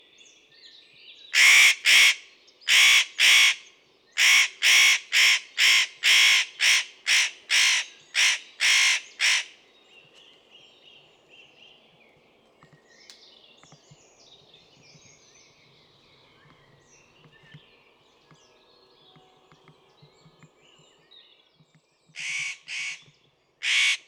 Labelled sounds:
Spotted Nutcracker (Nucifraga caryocatactes)
- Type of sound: call, song
- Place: Saint-Pierre, Jura, Bourgogne-Franche-Comté, France
- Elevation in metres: 900
- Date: 2021-04-22 06:30